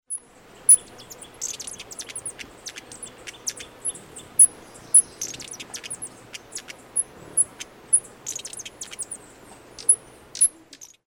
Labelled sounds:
Speckled Hummingbird (Adelomyia melanogenys)
- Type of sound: song, excited song
- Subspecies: melanogenys
- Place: Napo: 'Cabañas San Isidro', 1-2 km SW Cosanga, Ecuador
- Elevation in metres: 2050